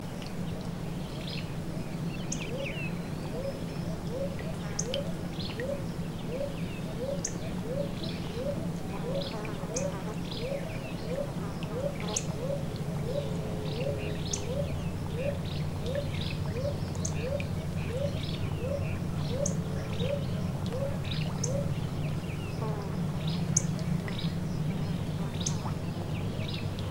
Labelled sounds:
Plain-breasted Ground Dove (Columbina minuta)
- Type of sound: song
- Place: Lagoa Grande area, Pernambuco, Brazil
- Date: 2004-01-28 06:15
- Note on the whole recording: ID certainty 80%. (Archiv. tape 303 side A track 37 seq. A)